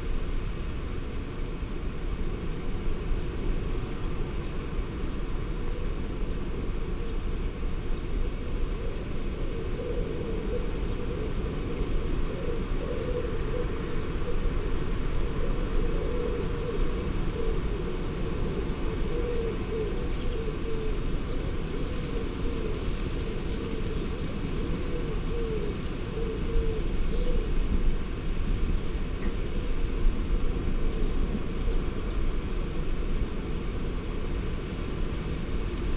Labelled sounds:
Spotted Flycatcher (Muscicapa striata)